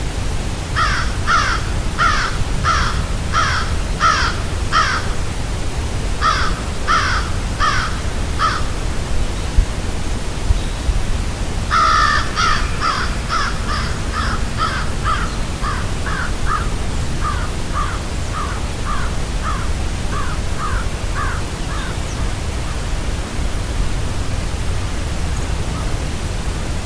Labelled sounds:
American Crow (Corvus brachyrhynchos)
- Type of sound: flight call
- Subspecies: brachyrhynchos
- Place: Relative's yard, Briarcliff Manor, New York, United States
- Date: 2015-04-06 18:35
- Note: Bird flew away giving second series of calls